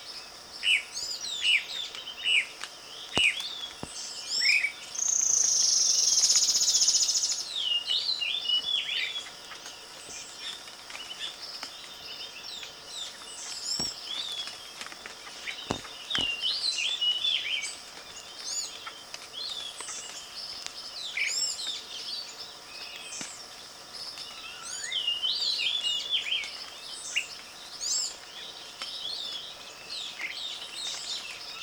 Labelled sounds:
Yellow-winged Tanager (Thraupis abbas)